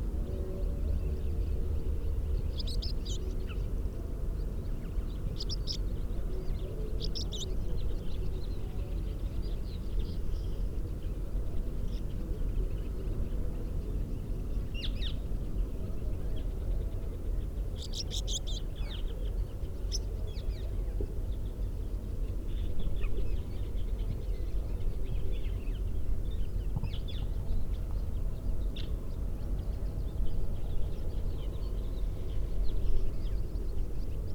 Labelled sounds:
Ethiopian Swallow (Hirundo aethiopica)